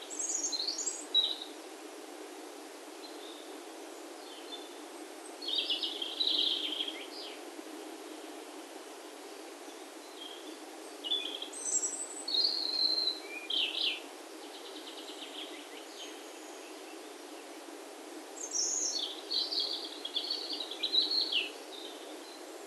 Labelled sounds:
European Robin (Erithacus rubecula)
- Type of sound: song